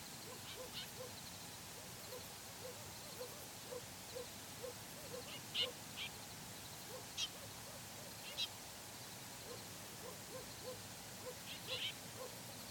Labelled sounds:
Trumpeter Finch (Bucanetes githagineus)
- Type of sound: flight call, nocturnal flight call
- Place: Province de Boulemane, Fès-Meknès, Morocco
- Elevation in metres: 950
- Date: 2020-06-11 00:35